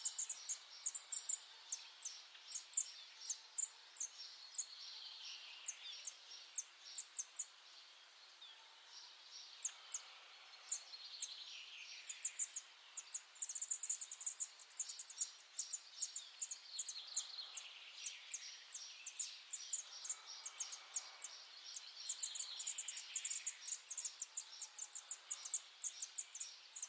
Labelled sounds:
Goldcrest (Regulus regulus)
- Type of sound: call